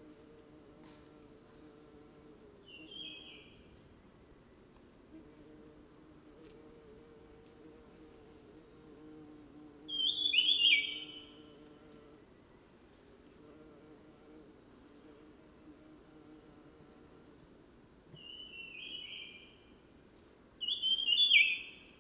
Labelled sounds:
Dusky Fulvetta (Schoeniparus brunneus)
- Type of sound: song